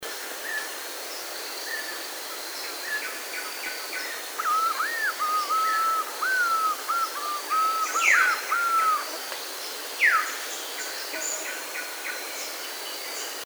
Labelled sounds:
Ashy-headed Green Pigeon (Treron phayrei)
- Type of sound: song
- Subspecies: phayrei
- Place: Cát Tiên National Park, Tân Phú, Dong Nai, Vietnam
- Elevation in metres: 140
- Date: 2014-03-14 07:47